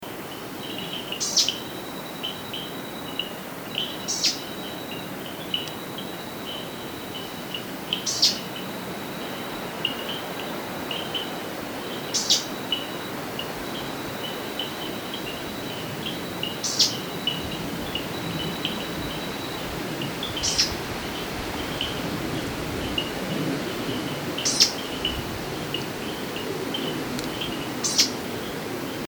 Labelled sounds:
Bolivian Tyrannulet (Zimmerius bolivianus)
- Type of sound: call
- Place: Florida, Departamento de Santa Cruz, Bolivia
- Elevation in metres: 2100
- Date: 2019-11-29 17:06